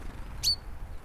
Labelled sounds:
Common Chaffinch (Fringilla coelebs)
- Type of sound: call
- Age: adult
- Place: Isle of Rum, Scotland, United Kingdom
- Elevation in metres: 10
- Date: 2021-01-31 10:48